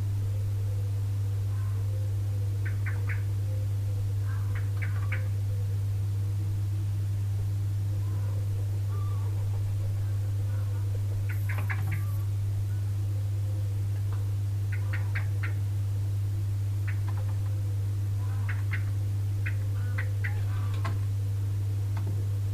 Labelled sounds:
Common Blackbird (Turdus merula)
- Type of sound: alarm call